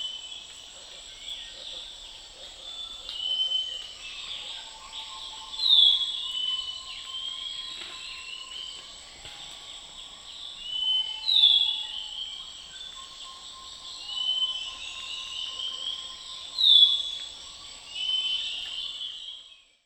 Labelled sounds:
Malayan Black-capped Babbler (Pellorneum nigrocapitatum)
- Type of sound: song